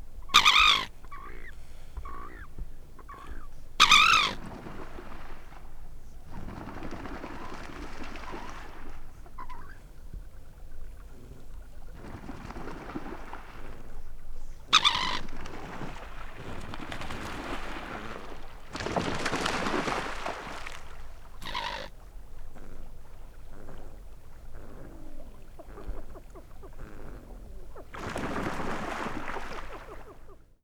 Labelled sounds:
Giant Coot (Fulica gigantea)